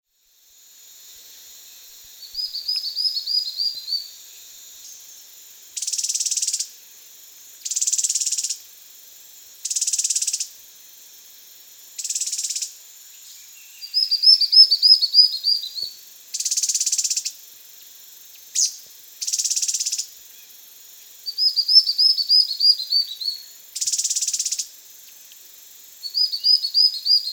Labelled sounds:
White-bibbed Antbird (Myrmoderus loricatus)
- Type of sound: call, song
- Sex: female, male
- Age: adult
- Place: RPPN Serra Bonita, Camacan, Bahia., Brazil
- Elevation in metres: 850
- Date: 2017-04-19 08:30